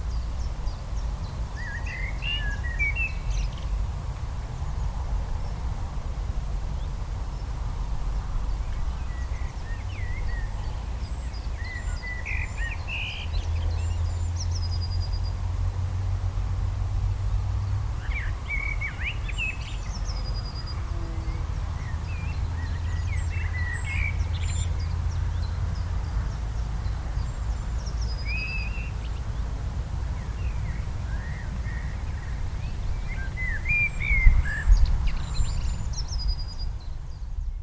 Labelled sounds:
Common Blackbird (Turdus merula)
- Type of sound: song